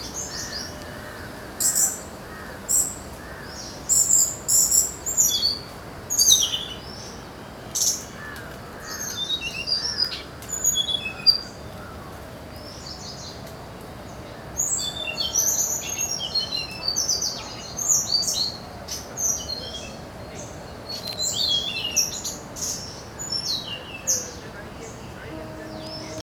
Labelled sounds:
Tickell's Blue Flycatcher (Cyornis tickelliae)